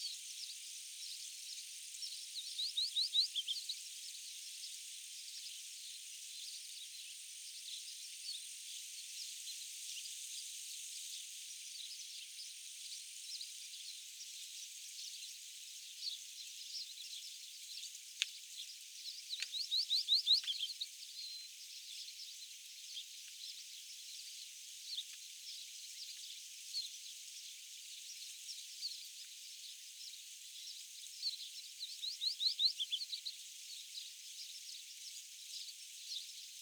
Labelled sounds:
Cinnamon-rumped Seedeater (Sporophila torqueola)
- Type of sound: song